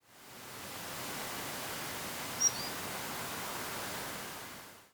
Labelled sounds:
Common Sandpiper (Actitis hypoleucos)
- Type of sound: nocturnal flight call
- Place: Urbanização Mato Santo Espírito, Tavira, Faro, Portugal
- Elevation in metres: 30
- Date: 2021-09-07 01:41
- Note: Zoom H1n - Built-in microphones Audacity (High-pass filter 2000Hz/6dB, sound normalized to -3dB)